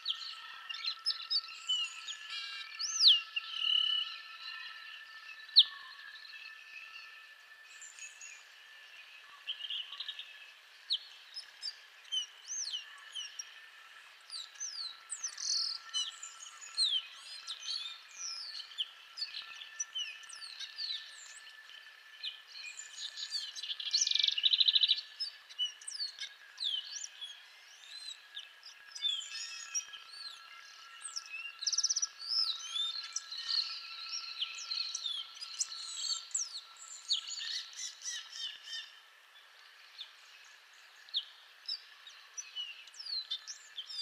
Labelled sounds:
Greyish Baywing (Agelaioides badius)